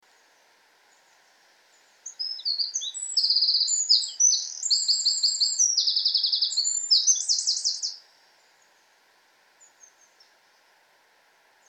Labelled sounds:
Eurasian Wren (Troglodytes troglodytes)
- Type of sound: song
- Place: Suldrup, Rebild Municipality, North Denmark Region, Denmark
- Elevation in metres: 80
- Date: 2014-06-21 11:00
- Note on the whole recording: I recorded the sound with a HTC One X and edited it in Adobe Audition. Using Adaptive noise reduction and gainer, to get rid of some traffic noise and to gain the sound a bit higher. The location was at the Himmerland Vest, right south of Aalborg city in Denmark. It is a rest-stop, right near to a plantation called Albæk Plantage. Thanks to Norwegian Ornithological Society (NGO) for answering me on what bird this is